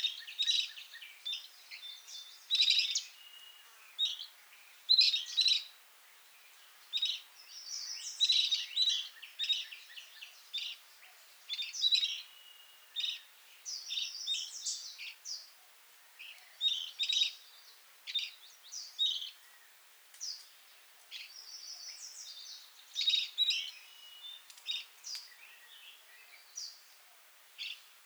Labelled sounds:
Northern Beardless Tyrannulet (Camptostoma imberbe)
- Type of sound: call